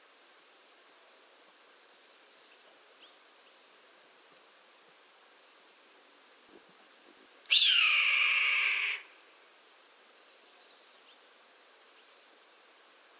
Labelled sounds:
Red-tailed Hawk (Buteo jamaicensis)
- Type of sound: call